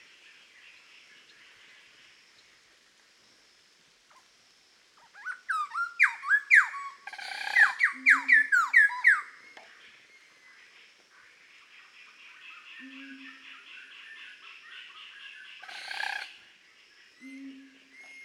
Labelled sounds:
Spotted Thrush-Babbler (Illadopsis turdina)
- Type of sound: song